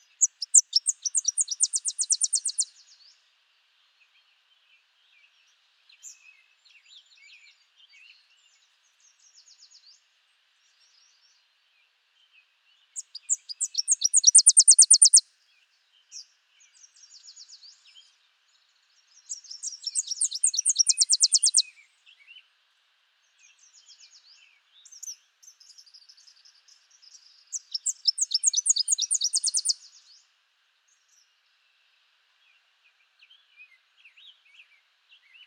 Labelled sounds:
Tennessee Warbler (Leiothlypis peregrina)
- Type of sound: song